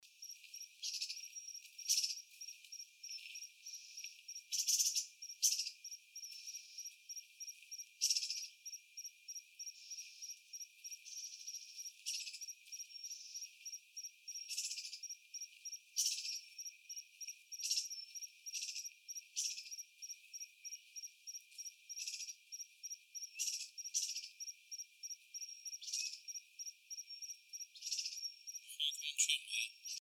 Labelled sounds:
David's Fulvetta (Alcippe davidi)
- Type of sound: call
- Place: Liuxi He, Conghua, Guangdong Province, China
- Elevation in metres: 260
- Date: 2009-12-10 08:00